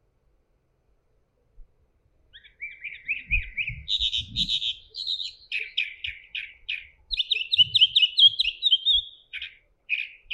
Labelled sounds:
Patagonian Mockingbird (Mimus patagonicus)